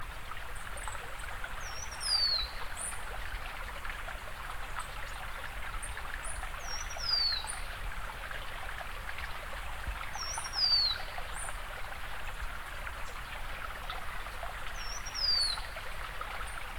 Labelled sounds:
Chestnut-bellied Mountain Tanager (Dubusia castaneoventris)
- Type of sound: song
- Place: Manu Andean Slope, Cuzco 1000 -, Peru
- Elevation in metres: 3500
- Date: 1995-06-27